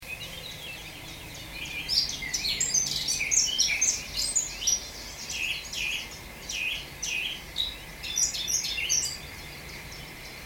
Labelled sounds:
Eurasian Blackcap (Sylvia atricapilla)
- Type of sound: song
- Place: Poitiers, Vienne, Poitou-Charentes, France
- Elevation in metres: 80
- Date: 2016-04-14 08:00
- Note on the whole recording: In the garden. An other blackcap is singing in distance